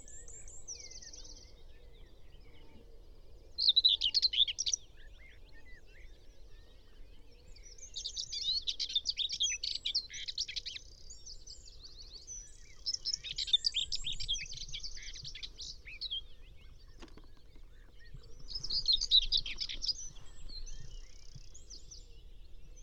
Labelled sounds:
Common Whitethroat (Curruca communis)